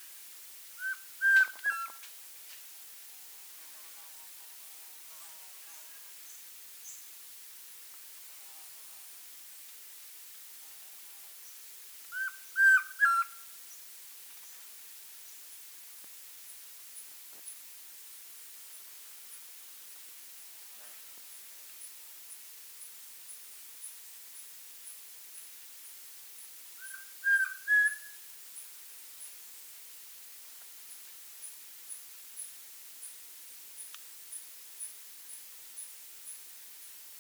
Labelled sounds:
Rusty-tinged Antpitta (Grallaria przewalskii)
- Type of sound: song